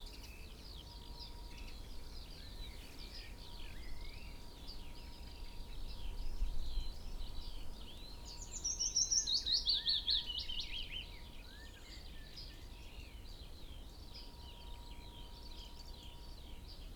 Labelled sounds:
Willow Warbler (Phylloscopus trochilus)
- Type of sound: song
- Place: Ryedale District (near West Heslerton), North Yorkshire, England, United Kingdom
- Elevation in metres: 150
- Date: 2017-05-23 07:16
- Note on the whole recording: Willow warbler song ... not filtered ... open lavalier mics clipped to T bar fastened to tripod ... background noise